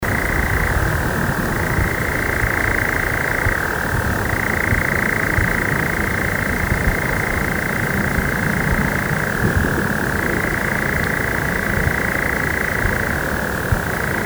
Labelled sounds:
European Nightjar (Caprimulgus europaeus)
- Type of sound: song
- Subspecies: europaeus
- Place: Wealden District (near Chelwood Gate), East Sussex, England, United Kingdom
- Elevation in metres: 180
- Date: 2014-07-14 21:56